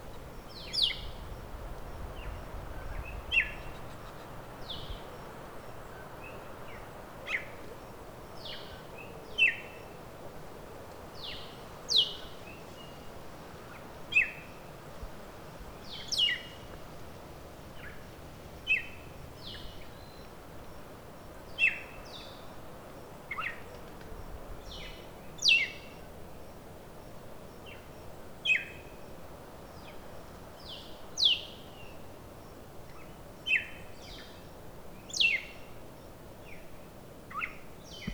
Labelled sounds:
Pearly-eyed Thrasher (Margarops fuscatus)
- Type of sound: song